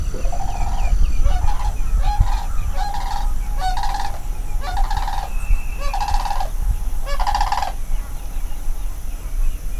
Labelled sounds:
Sandhill Crane (Antigone canadensis)
- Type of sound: call
- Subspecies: pratensis
- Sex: male
- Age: adult
- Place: Birdwalk, Myakka River State Park, Sarasota County, Florida, United States
- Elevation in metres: 0
- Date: 2024-03-05 18:35
- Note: Male of unseen pair